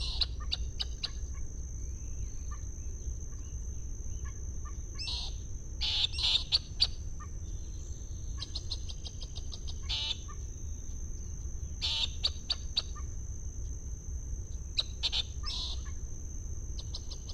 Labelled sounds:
Northern Jacana (Jacana spinosa)
- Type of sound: call